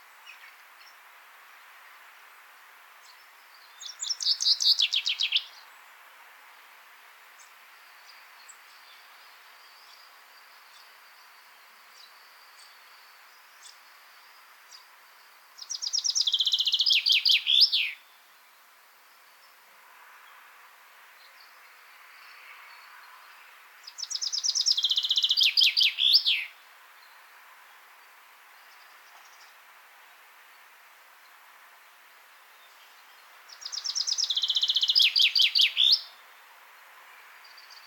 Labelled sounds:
Common Chaffinch (Fringilla coelebs)
- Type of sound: song